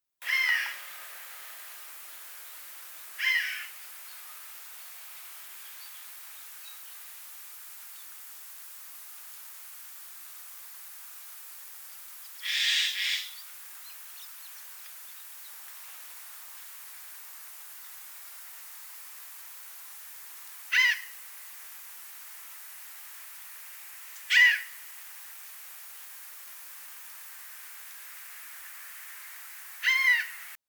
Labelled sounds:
Eurasian Jay (Garrulus glandarius)
- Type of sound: alarm call, call, mimicry/imitation
- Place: Egelsee near Hofstetten, Landsberg, Oberbayern, Bayern, Germany
- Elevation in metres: 650
- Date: 2017-08-08 10:00